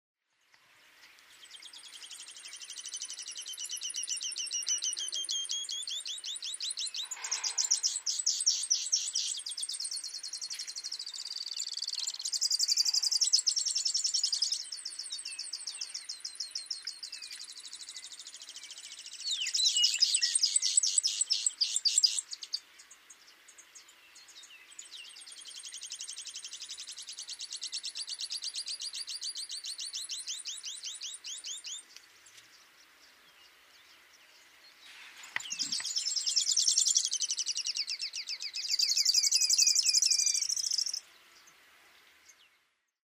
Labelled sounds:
Grassland Yellow Finch (Sicalis luteola)
- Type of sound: song
- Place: Guasca wetlands, Cundinamarca, Colombia
- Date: 2021-11-27 10:00